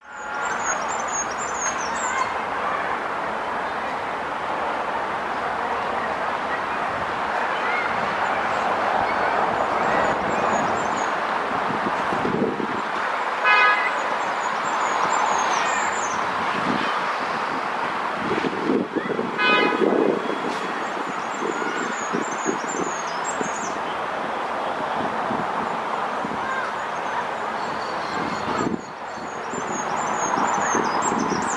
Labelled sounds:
Goldcrest (Regulus regulus)
- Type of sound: song
- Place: Jardins du Trocadéro, Paris, Île-de-France, France
- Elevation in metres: 40
- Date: 2017-04-02 20:30
- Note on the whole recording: Recorded near sunset in a crowded city park. Identified by Bodo Sonnenburg